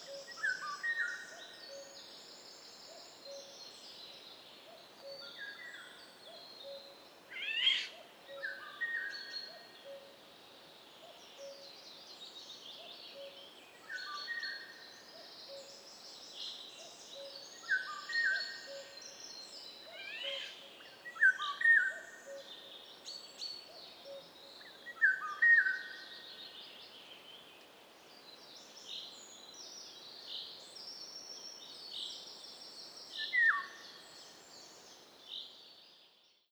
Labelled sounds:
Eurasian Golden Oriole (Oriolus oriolus)
- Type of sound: song